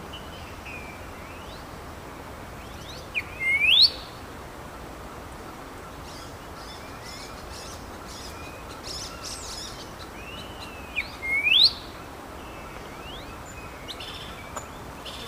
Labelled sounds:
Cinnamon-bellied Saltator (Saltator grandis)